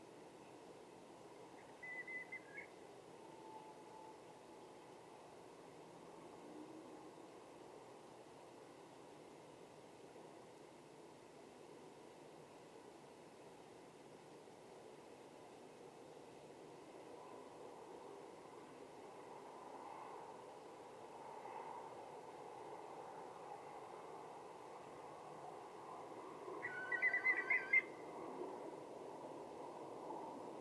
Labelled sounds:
Western Barn Owl (Tyto alba)
- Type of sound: aberrant, call, flight call, nocturnal flight call
- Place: Great Britain (near Meppershall), Central Bedfordshire, England, United Kingdom
- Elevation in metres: 70
- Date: 2021-05-14 22:46